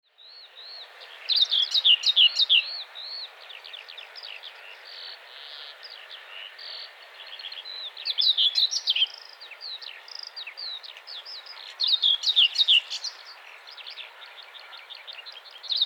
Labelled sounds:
Common Whitethroat (Curruca communis)
- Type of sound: song
- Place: Gmina Bieżuń (near Obręb), żuromiński, mazowieckie, Poland
- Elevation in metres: 110
- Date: 2015-06-05 07:00